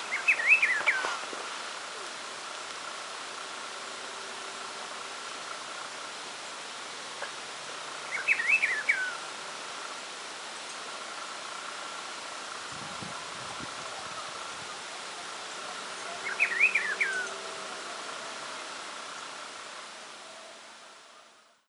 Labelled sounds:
Rufous-browed Peppershrike (Cyclarhis gujanensis)
- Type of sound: song